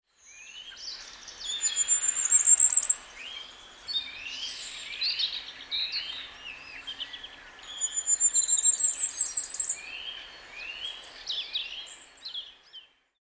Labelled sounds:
Common Firecrest (Regulus ignicapilla)
- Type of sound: song
- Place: Naturpark Stromberg-Heuchelberg, Baden-Württemberg, Germany
- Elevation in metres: 300
- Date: 2015-03-28